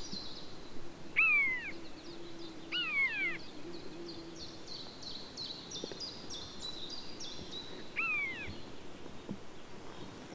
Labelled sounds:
Common Buzzard (Buteo buteo)